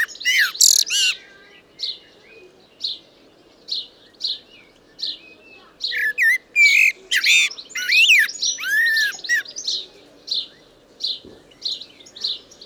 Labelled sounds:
Common Blackbird (Turdus merula)
- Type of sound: song